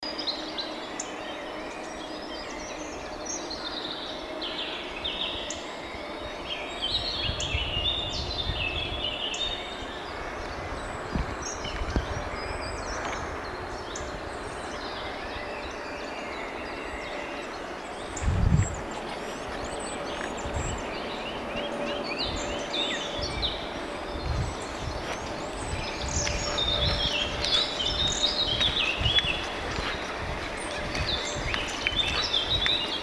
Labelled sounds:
Hawfinch (Coccothraustes coccothraustes)
- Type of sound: call
- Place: Kotten, Winterswijk, Gelderland, Netherlands
- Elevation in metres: 40
- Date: 2017-04-14 08:00